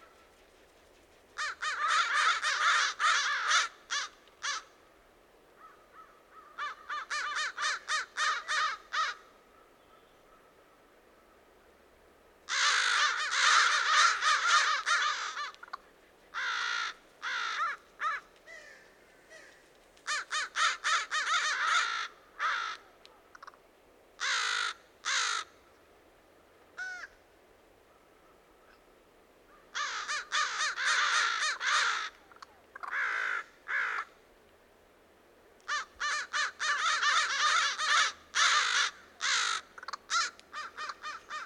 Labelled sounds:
American Crow (Corvus brachyrhynchos)
- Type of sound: call